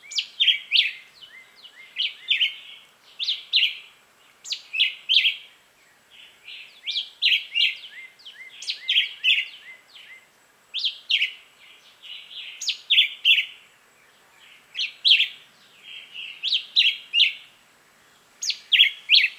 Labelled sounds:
Black-whiskered Vireo (Vireo altiloquus)
- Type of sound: song